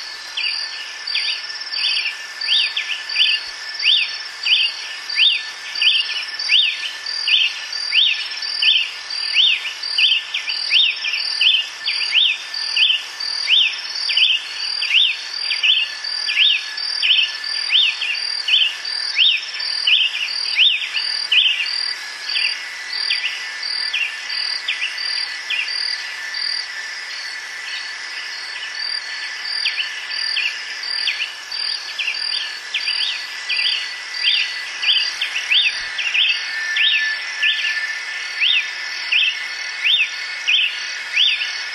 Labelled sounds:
Brazilian Tanager (Ramphocelus bresilia)